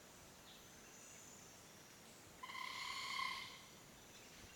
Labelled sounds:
Rufous-sided Broadbill (Smithornis rufolateralis)
- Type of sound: call, flight call
- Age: adult
- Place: Djomo, Bayanga, Sangha-Mbare, Central African Republic
- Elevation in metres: 380
- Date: 2021-01-09 10:00